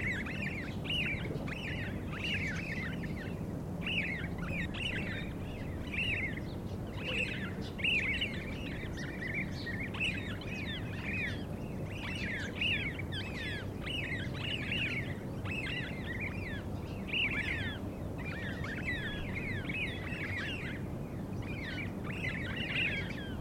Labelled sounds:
Grey Hypocolius (Hypocolius ampelinus)
- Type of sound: call